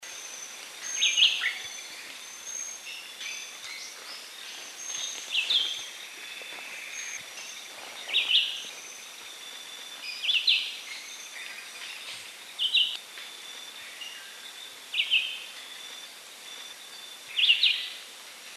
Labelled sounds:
Chivi Vireo (Vireo chivi)
- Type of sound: song
- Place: Fazenda Recanto, Chã Preta, Alagoas, Brazil
- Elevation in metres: 480
- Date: 2004-03-21 6:11
- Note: DCB 470-7a